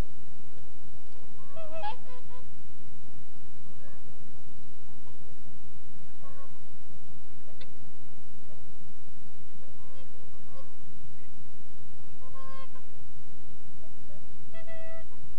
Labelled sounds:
Whooper Swan (Cygnus cygnus)
- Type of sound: nocturnal flight call